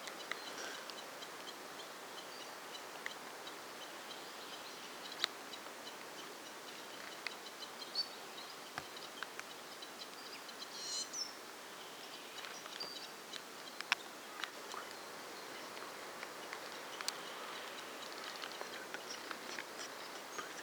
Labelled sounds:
Coal Tit (Periparus ater)
- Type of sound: alarm call, call
- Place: Grande-Rivière Château, Jura, Bourgogne-Franche-Comté, France
- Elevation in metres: 1100
- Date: 2021-04-18 07:30